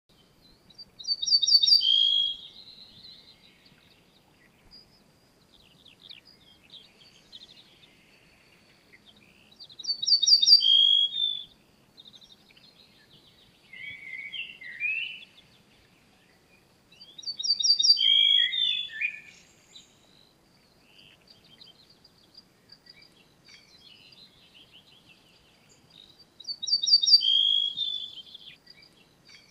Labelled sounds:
Ortolan Bunting (Emberiza hortulana)
- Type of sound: song
- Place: Dahme-Spreewald (near Heidesee), Brandenburg, Germany
- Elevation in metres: 60
- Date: 2019-05-23 13:34